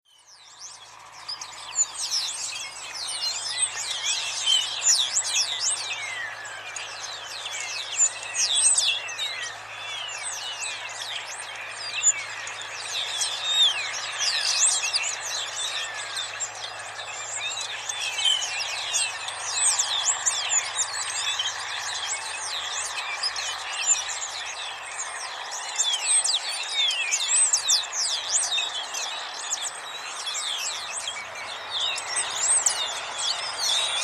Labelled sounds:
Spotless Starling (Sturnus unicolor)
- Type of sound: song
- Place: Praia Norte, Viana do Castelo, Portugal
- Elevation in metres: 0
- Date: 2020-01-25 16:17
- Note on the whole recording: Sound of agricultural work in background